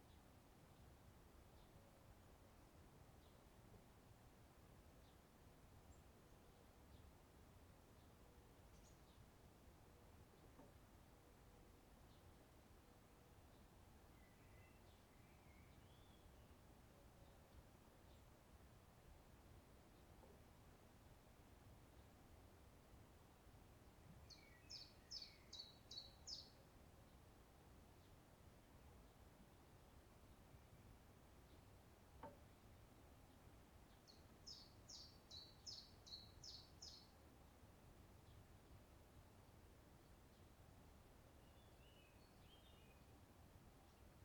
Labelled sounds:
Common Chiffchaff (Phylloscopus collybita)